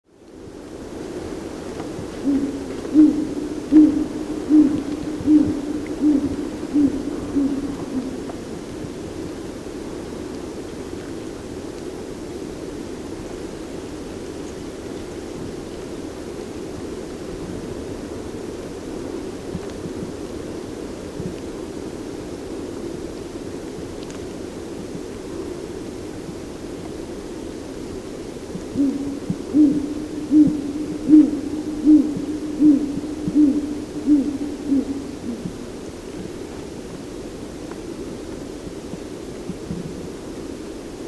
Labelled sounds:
Great Grey Owl (Strix nebulosa)
- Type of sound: song
- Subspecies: lapponica
- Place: North Karelia (District), Finland
- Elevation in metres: 130
- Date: 2010-04-15
- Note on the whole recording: Same bird as XC48205 later in the night, and nearer to the road